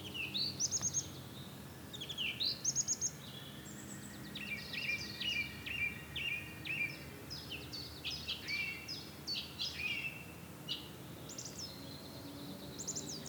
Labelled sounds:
Song Thrush (Turdus philomelos)
- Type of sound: song